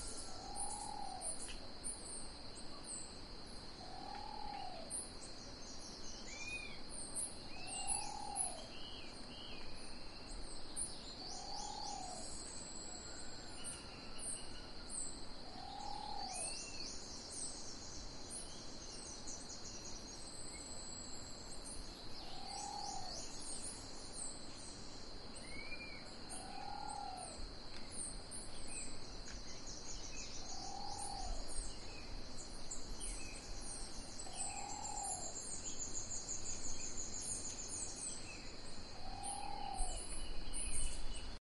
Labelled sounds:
Ruddy Pigeon (Patagioenas subvinacea)